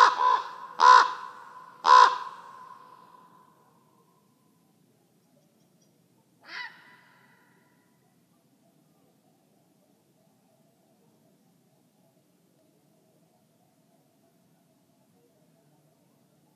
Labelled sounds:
Northern Raven (Corvus corax)
- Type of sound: call